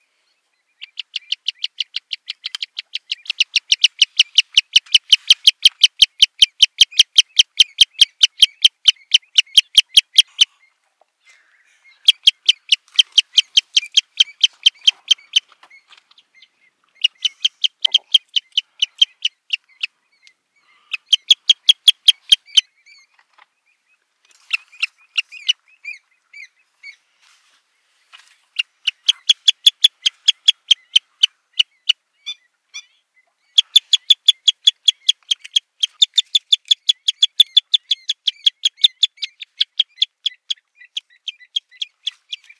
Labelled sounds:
Pied Avocet (Recurvirostra avosetta)
- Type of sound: call
- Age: juvenile
- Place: Hyères, Var, Provence-Alpes-Côte d'Azur, France
- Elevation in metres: 0
- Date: 2017-06-23 09:00